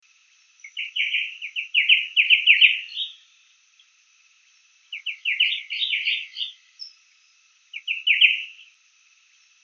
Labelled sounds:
Blyth's Shrike-babbler (Pteruthius aeralatus)
- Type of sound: song
- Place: Doi Chiang Dao, Den Ya Kat substation, Thailand
- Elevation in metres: 1500
- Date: 2012-03-30